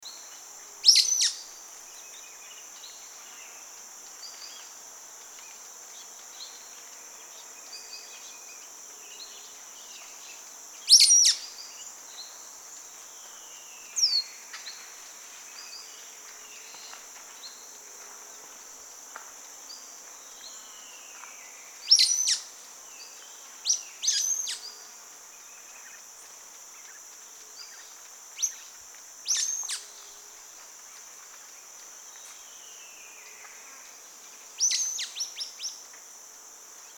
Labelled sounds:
Sulphur-bellied Flycatcher (Myiodynastes luteiventris)
- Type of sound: call
- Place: south of Santa María Jacatepec, Oaxaca, Mexico
- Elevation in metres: 80
- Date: 2015-04-01 10:17